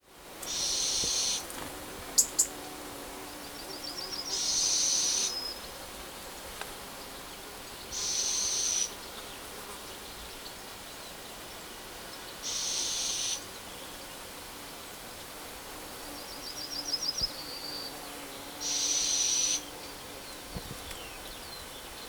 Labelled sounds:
Little Owl (Athene noctua)
- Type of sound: begging call, call
- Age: juvenile
- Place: King's Lynn and West Norfolk District (near Hunstanton), Norfolk, England, United Kingdom
- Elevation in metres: 20
- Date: 2022-06-19 13:30